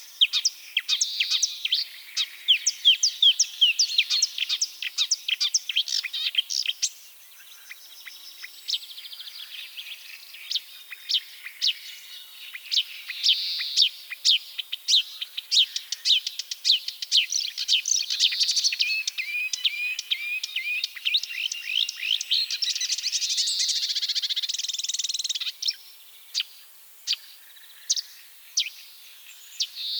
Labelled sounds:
Marsh Warbler (Acrocephalus palustris)
- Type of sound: song